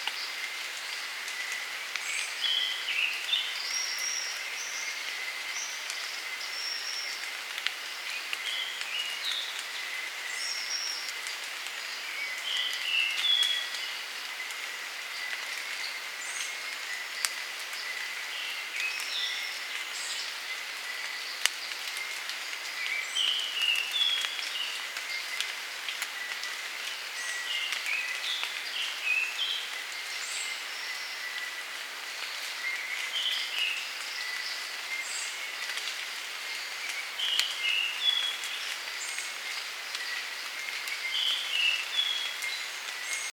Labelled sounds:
Usambara Thrush (Turdus roehli)
- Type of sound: song